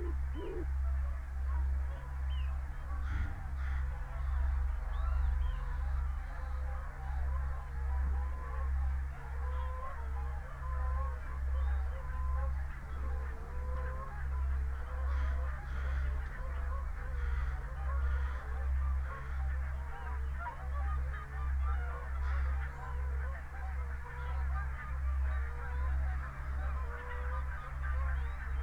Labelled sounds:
Barnacle Goose (Branta leucopsis)